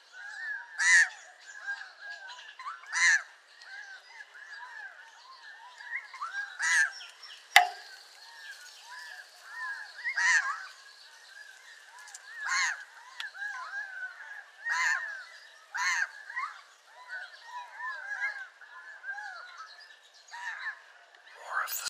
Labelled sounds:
Sinaloa Crow (Corvus sinaloae)
- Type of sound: call